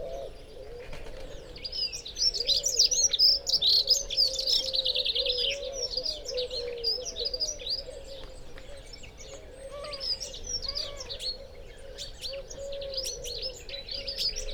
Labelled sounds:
Dunnock (Prunella modularis)